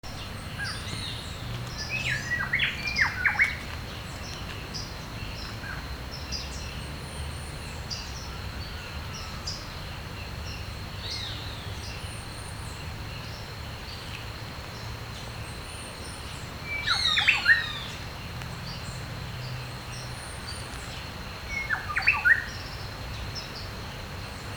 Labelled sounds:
Whiskered Wren (Pheugopedius mystacalis)
- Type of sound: song
- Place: Ecoparque los Alcazares, Manizales, Caldas, Colombia
- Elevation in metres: 2000
- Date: 2017-11-12 09:00